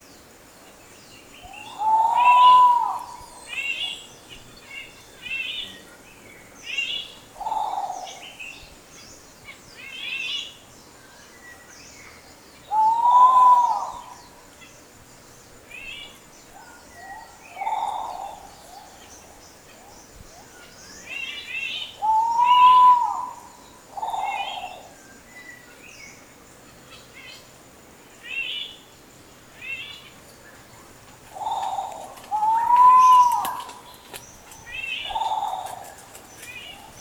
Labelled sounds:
Coral-billed Ground Cuckoo (Carpococcyx renauldi)
- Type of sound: alarm call, call, song
- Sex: female, male
- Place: near Pha Kluay Mai Campground, Khao Yai National Park, Nakhon Ratchasima, Thailand
- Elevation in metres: 700
- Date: 2018-03-16 08:00
- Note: Interaction calls of a pair recorded in the undergrowth of mature forest